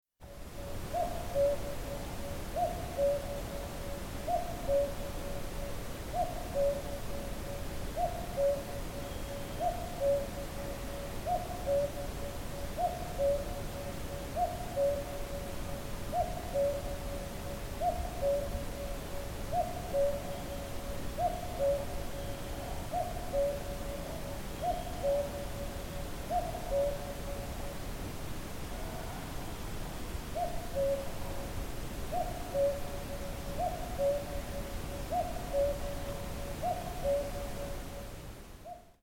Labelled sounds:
Common Cuckoo (Cuculus canorus)
- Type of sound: song
- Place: Eksjö, Jönköping County, Sweden
- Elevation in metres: 200
- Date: 2011-05-28 23:00